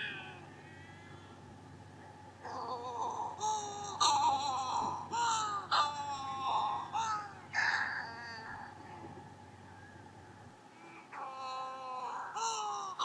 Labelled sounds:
Balearic Shearwater (Puffinus mauretanicus)